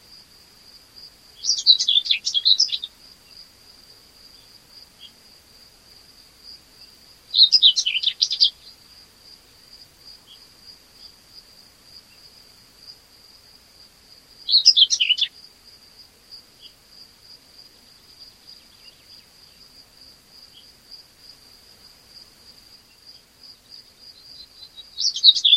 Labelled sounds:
Common Whitethroat (Curruca communis)
- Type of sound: song